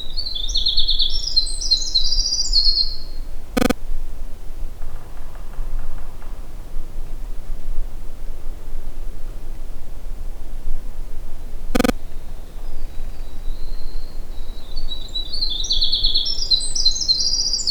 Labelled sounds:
Winter Wren (Troglodytes hiemalis)
- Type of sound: song